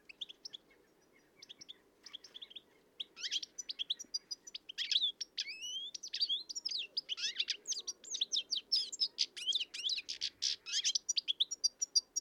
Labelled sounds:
European Goldfinch (Carduelis carduelis)